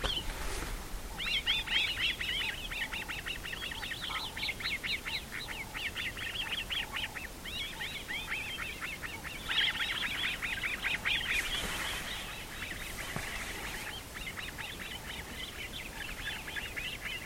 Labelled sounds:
Pied Starling (Lamprotornis bicolor)
- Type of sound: call
- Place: Camdeboo Local Municipality (near Graaff-Reinet), Western District, Eastern Cape, South Africa
- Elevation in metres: 850
- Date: 2020-07-04 09:00